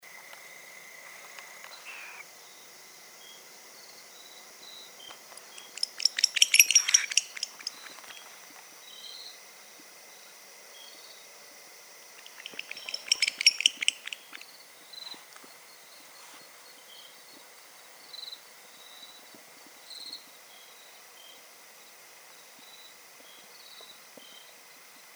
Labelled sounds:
American Barn Owl (Tyto furcata)
- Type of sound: call
- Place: Edinburg, Hidalgo, Texas, United States
- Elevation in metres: 20
- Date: 2013-11-15 00:00
- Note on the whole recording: Response to playback from a pair in Prosopis brushland with open grassy understory. In response to playback, both birds circled over my head, then moved back out of view where they, I presume, perched and gave the metallic clinking vocalization while interacting. Rasps were given in flight. Moon was 2/3 full and waxing, giving off much light. Lots of vocalizations from night birds this night